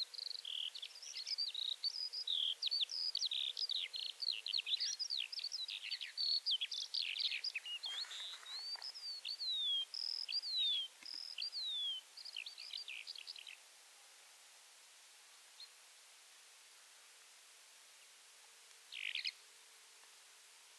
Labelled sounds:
Eurasian Skylark (Alauda arvensis)
- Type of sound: song